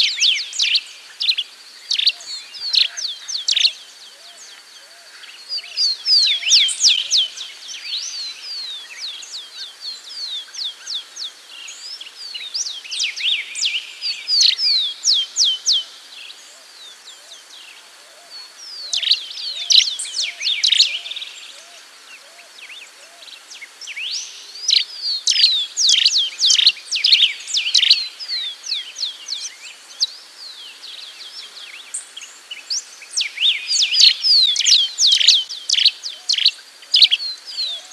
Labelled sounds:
Grey-crested Finch (Lophospingus griseocristatus)